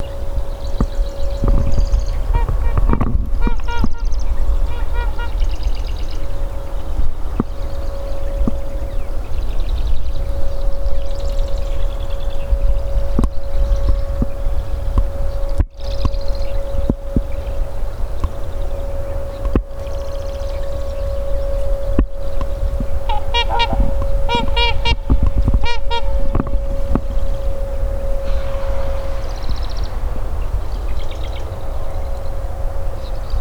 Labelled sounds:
Trumpeter Swan (Cygnus buccinator)
- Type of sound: flight call, Flight honks
- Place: Portage Point, Escanaba, MI, United States
- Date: 2023-07-25 08:30